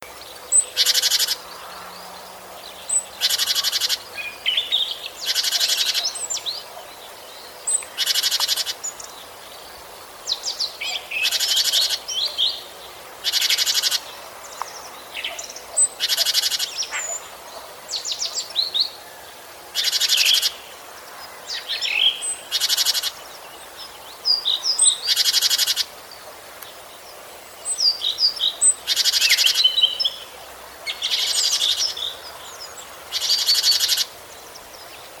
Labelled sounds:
Great Tit (Parus major)
- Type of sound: call
- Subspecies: major
- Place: Kuligow, Mazowieckie region, Poland
- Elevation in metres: 60
- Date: 2009-03-28
- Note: alarm calls given to warn about a nearby cat